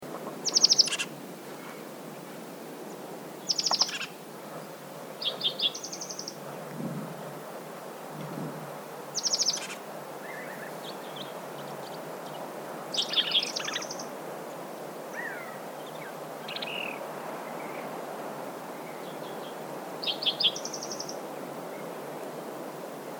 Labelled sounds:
Juniper Titmouse (Baeolophus ridgwayi)
- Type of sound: call, song
- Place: Plateau S of Paradox Valley, Montrose County, Colorado, United States
- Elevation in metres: 1900
- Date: 2014-05-22 09:53
- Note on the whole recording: Bird singing, cavorting through dense pinyon-juniper woodland